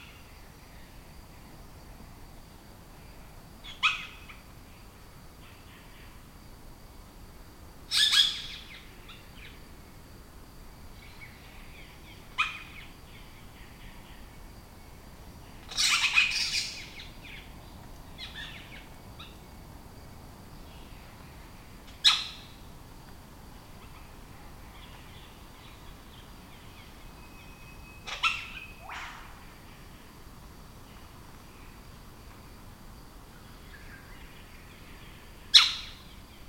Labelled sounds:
Tooth-billed Bowerbird (Scenopoeetes dentirostris)
- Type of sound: song